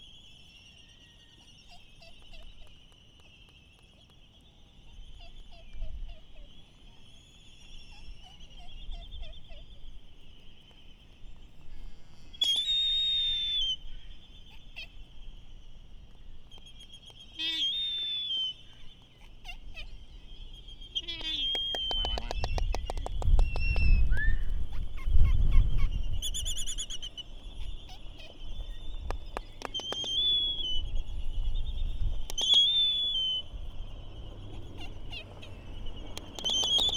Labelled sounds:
Laysan Albatross (Phoebastria immutabilis)